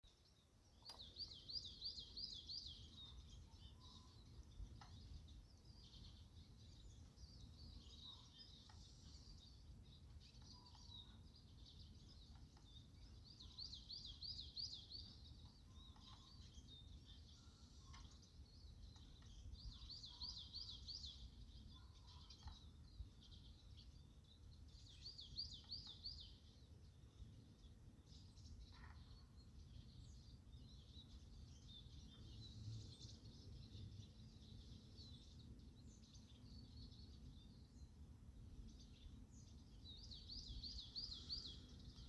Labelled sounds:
Coal Tit (Periparus ater)
- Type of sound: song
- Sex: male
- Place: Olsztyn, Olsztyn County, Warmian-Masurian Voivodeship, Poland
- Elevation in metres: 128
- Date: 2024-02-22 12:00
- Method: in the hand
- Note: I recorded this bird from the garden near forest, coal tits and other tits regularly eat from the feeders in the garden